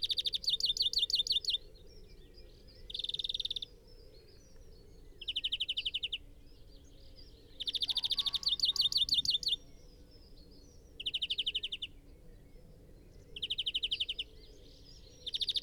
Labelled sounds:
European Greenfinch (Chloris chloris)
- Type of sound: song